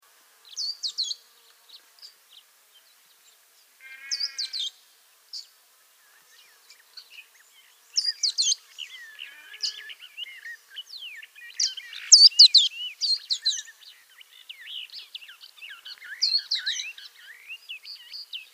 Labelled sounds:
Verdin (Auriparus flaviceps)
- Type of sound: call, song
- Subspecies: flaviceps
- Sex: male
- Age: adult
- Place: San Zacarias, S of San Ignacio, Baja California Sur, Mexico
- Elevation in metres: 100
- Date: 2021-04-24 10:56
- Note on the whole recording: song, calls; uncertain if this is the same individual as recorded earlier